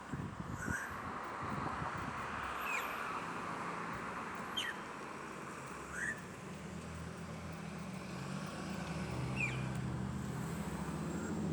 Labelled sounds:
Australasian Figbird (Sphecotheres vieilloti)
- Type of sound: song